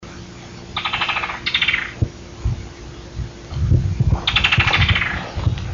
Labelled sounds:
Slaty Spinetail (Synallaxis brachyura)
- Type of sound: call
- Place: Peru Pozo del Pato, Peru
- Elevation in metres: 700
- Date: 2007-12-14 11:00